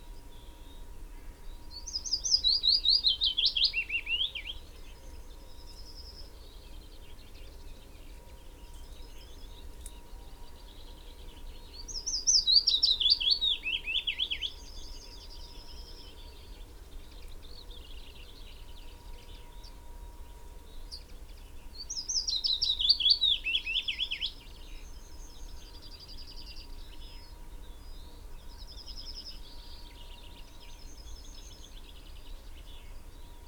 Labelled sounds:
Willow Warbler (Phylloscopus trochilus)
- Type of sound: song